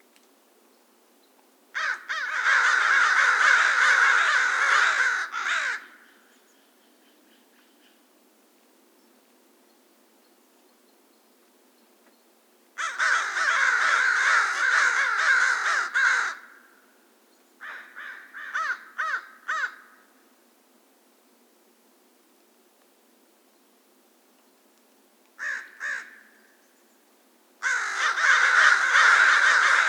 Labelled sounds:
American Crow (Corvus brachyrhynchos)
- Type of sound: call